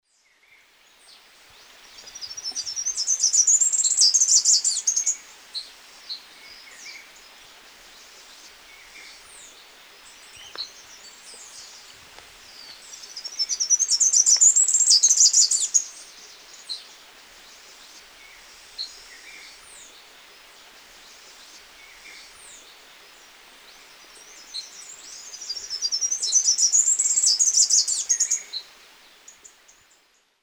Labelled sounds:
Three-banded Warbler (Basileuterus trifasciatus)
- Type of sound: call, song
- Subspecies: nitidior
- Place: Loja: Celica-Guachanamá road, Ecuador
- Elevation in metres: 2100